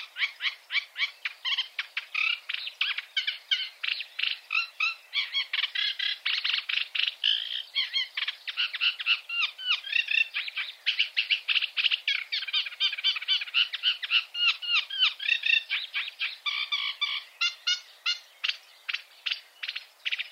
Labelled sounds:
Eurasian Reed Warbler (Acrocephalus scirpaceus)
- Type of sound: song